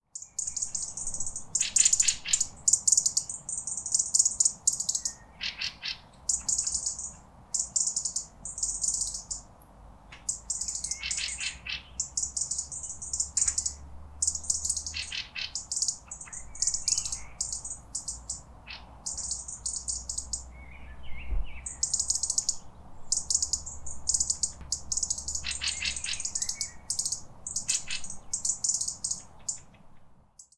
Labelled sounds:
European Robin (Erithacus rubecula)
- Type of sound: alarm call
- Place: Laajakallio, Kirkkonummi, Uusimaa, Finland
- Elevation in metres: 20
- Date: 2018-04-10 20:10